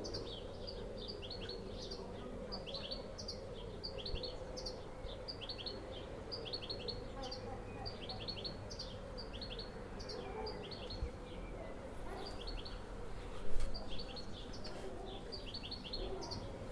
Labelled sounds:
European Goldfinch (Carduelis carduelis)
- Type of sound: song